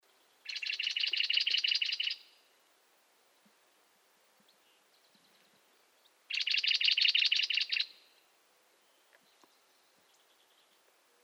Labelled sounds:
Juniper Titmouse (Baeolophus ridgwayi)
- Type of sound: song
- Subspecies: ridgwayi
- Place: Paradise Cemetery, Chiricahua Mountains, Cochise County, Arizona, United States
- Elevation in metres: 1600
- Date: 2015-05-04 07:18
- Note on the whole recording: singing from inside oaks and junipers; 1st of four recordings of this bird